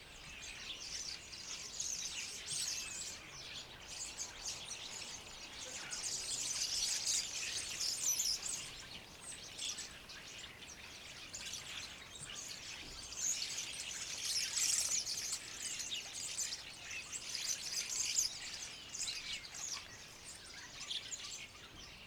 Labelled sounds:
Common Starling (Sturnus vulgaris)
- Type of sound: call